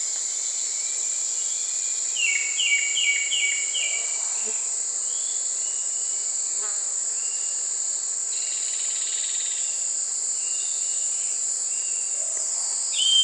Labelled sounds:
Lawrence's Thrush (Turdus lawrencii)
- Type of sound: song